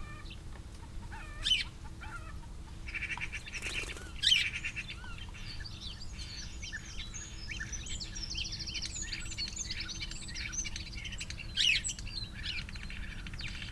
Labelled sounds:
Common Starling (Sturnus vulgaris)